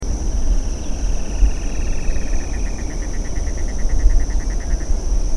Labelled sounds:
Mangrove Cuckoo (Coccyzus minor)
- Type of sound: song
- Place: Minatitlan, refineria de SAnta Alejandrina, Veracruz, Mexico
- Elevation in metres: 40
- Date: 2013-03-26 09:00
- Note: first no id in the field, and possible confirmation of the species by Hector Gomez and Daniel Lane